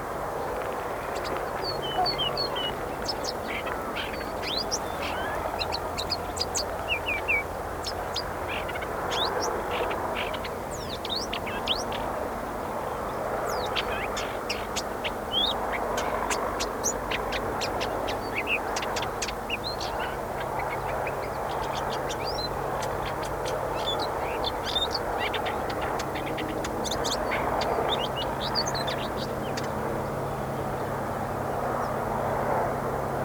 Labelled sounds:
Blyth's Reed Warbler (Acrocephalus dumetorum)
- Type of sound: alarm call